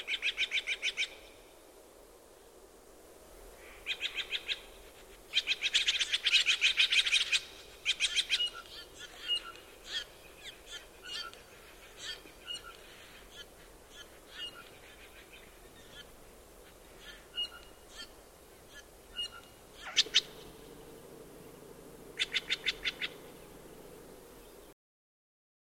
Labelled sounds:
Steller's Jay (Cyanocitta stelleri)
- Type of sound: call